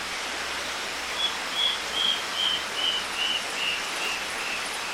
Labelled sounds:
Black-faced Antbird (Myrmoborus myotherinus)
- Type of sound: song
- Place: Cordillera Escalera, San Martin, Peru
- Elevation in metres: 1100
- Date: 2014-05-19 08:00